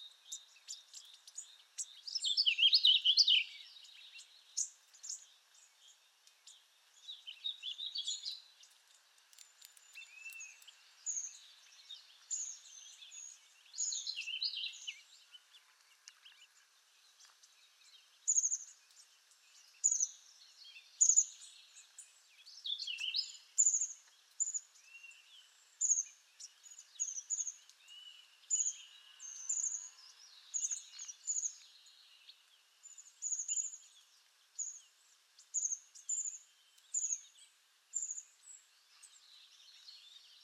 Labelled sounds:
American Bushtit (Psaltriparus minimus)
- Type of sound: call